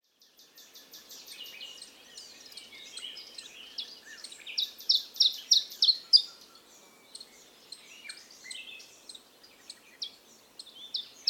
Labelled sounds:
Iberian Chiffchaff (Phylloscopus ibericus)
- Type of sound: song
- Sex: male
- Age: adult
- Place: El Condado (near El Rocío), Huelva, Andalusia, Spain
- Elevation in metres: 10
- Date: 2022-05-04
- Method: in the hand
- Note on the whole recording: Hábitat de bosque mediterráneo pero de tipo húmedo con trepadoras y matorral típicos de ambientes umbríos y el suelo lleno de elechos